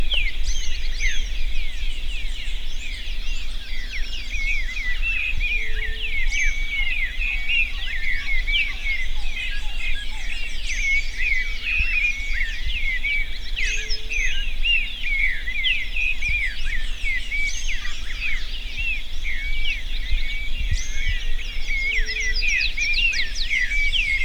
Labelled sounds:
Pale-breasted Thrush (Turdus leucomelas)
- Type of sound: song
- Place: Bandeira, Minas Gerais, Brazil
- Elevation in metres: 400
- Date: 2016-09-19 05:30